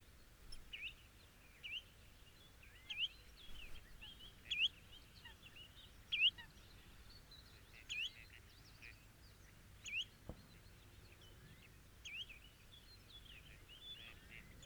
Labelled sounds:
Spotted Redshank (Tringa erythropus)
- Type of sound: flight call
- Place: Netherlands Wissenkerke, Noord-Beveland, Zeeland, Netherlands
- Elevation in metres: 0
- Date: 2012-04-24 09:30